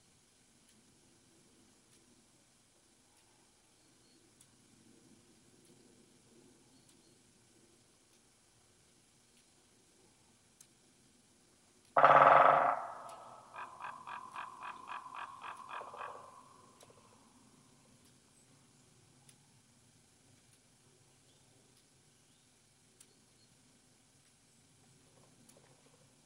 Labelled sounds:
Great Spotted Woodpecker (Dendrocopos major)